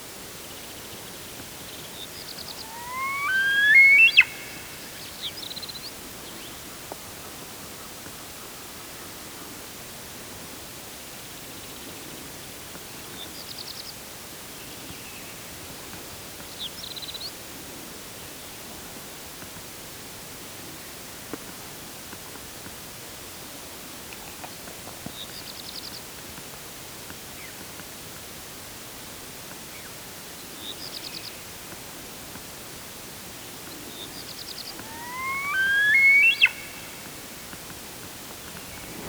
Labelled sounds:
Caspian Snowcock (Tetraogallus caspius)
- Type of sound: song